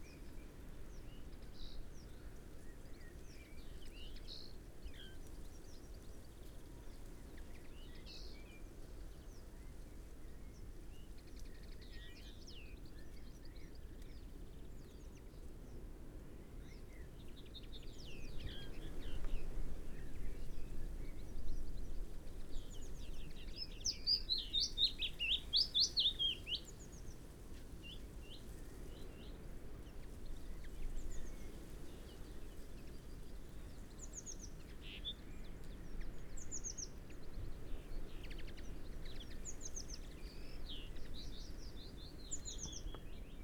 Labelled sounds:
Willow Warbler (Phylloscopus trochilus)